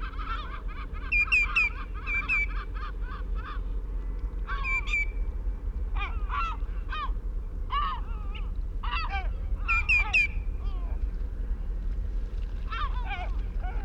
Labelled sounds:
Common Greenshank (Tringa nebularia)
- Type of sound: call